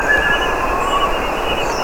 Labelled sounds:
Grey-naped Antpitta (Grallaria griseonucha)
- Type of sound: song
- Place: Pico Humboldt trail, Merida, Venezuela
- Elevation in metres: 2000
- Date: 1997-04-19 09:30
- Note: ID certainty 90%. (Archiv. tape 59 side A track 34 seq. C)